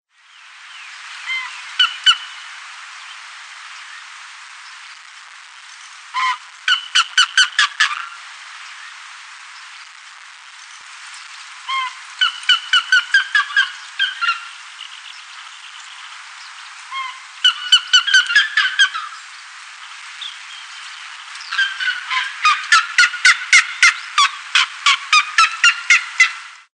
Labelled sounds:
Black-legged Seriema (Chunga burmeisteri)
- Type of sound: song
- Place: Chucuma, Valle Fertil, San Juan -31.03, -67.29, Argentina
- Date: 1999-01-10 08:30
- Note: One of a pair calling and displaying, near the main road